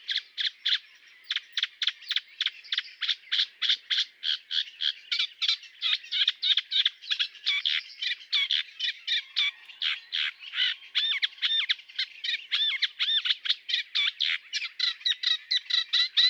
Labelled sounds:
Eurasian Reed Warbler (Acrocephalus scirpaceus)
- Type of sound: song